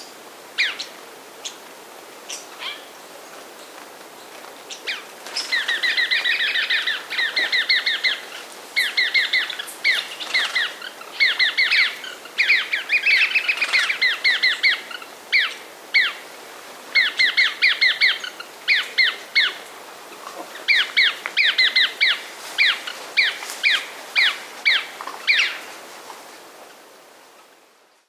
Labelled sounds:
Black-capped Piprites (Piprites pileata)